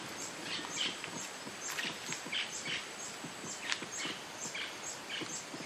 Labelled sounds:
Scaly-headed Parrot (Pionus maximiliani)
- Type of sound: flight call
- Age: adult
- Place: Monte Alegre, Comunidade Tinguizal Kalunga, Goiás, Brazil
- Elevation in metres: 460
- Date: 2023-03-23 15:59
- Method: in the hand